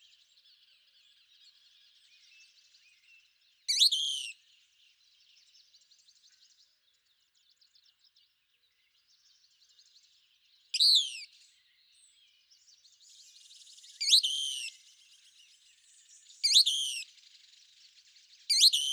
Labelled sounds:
Thick-billed Kingbird (Tyrannus crassirostris)